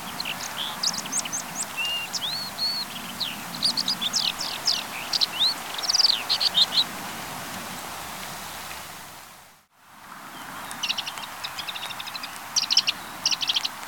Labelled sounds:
Red-backed Shrike (Lanius collurio)